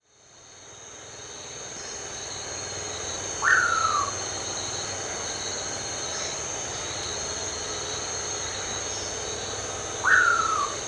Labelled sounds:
Ocellated Poorwill (Nyctiphrynus ocellatus)
- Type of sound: song
- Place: Madre de Dios, CICRA-Los Amigos Research Station, Peru
- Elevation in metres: 280
- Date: 2010-08-19 18:00
- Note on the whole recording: undergrowth at edge of lowland tropical forest; Field Number: JRS 035 & 036 (combined track)